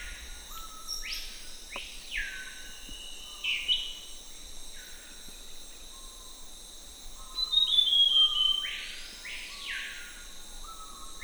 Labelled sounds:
Lawrence's Thrush (Turdus lawrencii)
- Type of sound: song